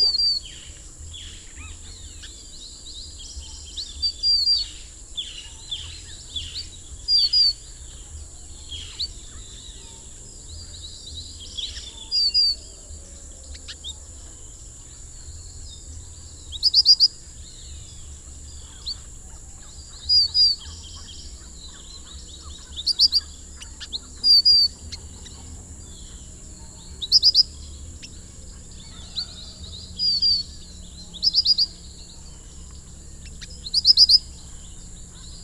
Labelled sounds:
Scrub Euphonia (Euphonia affinis)